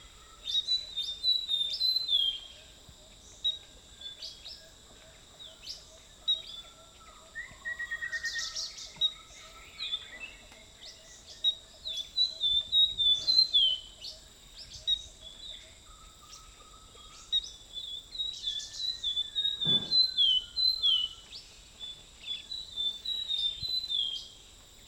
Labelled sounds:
Brown Fulvetta (Alcippe brunneicauda)
- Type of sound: song
- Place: Mt. Trusmadi Forest Reserve, Malaysia
- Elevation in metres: 1300
- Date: 2022-09-17 10:00